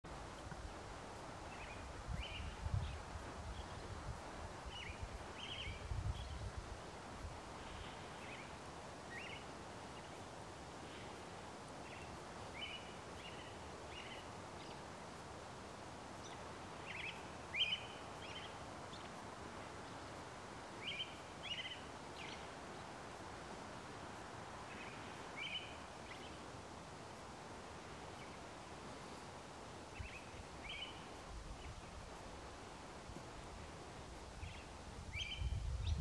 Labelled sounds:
American Robin (Turdus migratorius)
- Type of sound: song
- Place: Saltillo, Coahuila de Zaragoza, Mexico
- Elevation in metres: 2400
- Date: 2018-02-14 08:30
- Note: Sound extracted from video. Habitat: Pine forest. Unknown sex